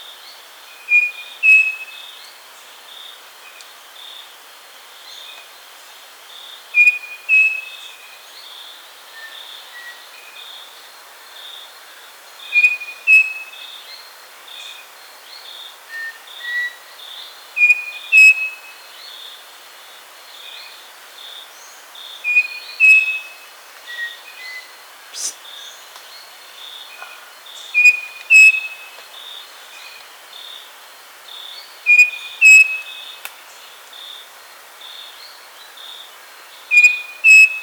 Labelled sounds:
Striped Cuckoo (Tapera naevia)
- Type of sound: song
- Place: Bremen-Quebrada Guaguas, Vereda Cruces, Filandia, Quindío, Colombia
- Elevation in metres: 1910
- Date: 2008-01-12 08:40
- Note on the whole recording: ID accurancy: 100%. Habitat: Shrubs near to border of Low Montane humid forest. Code: OHM019B_1337 Tapera naevia. Equipment: Marantz PMD 222 with Sennheiser ME 66, TDK 60 SA-II